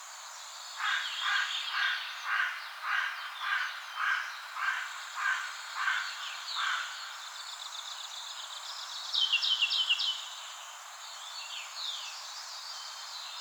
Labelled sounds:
Carrion Crow (Corvus corone)
- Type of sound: call
- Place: Rechka Mishiha village at Baikal Ringing Station, Tankhoy, Irkutsk, Russian Federation
- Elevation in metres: 461
- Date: 2018-05-31 04:17